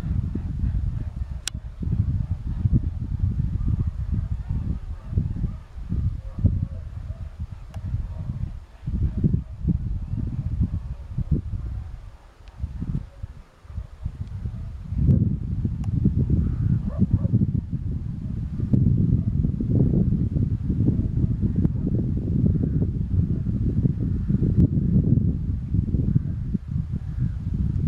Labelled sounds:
Whooper Swan (Cygnus cygnus)
- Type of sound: flight call